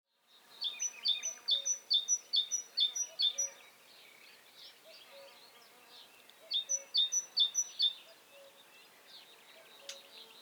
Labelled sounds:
Great Tit (Parus major)
- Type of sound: song
- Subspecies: intermedius
- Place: Darkesh, Maneh Va Samalqan, North Khorasan Province, Iran
- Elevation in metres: 1200
- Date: 2022-04-29 09:25
- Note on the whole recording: Same bird as XC743532 and XC743534. High-pass filtered. sd702 + me66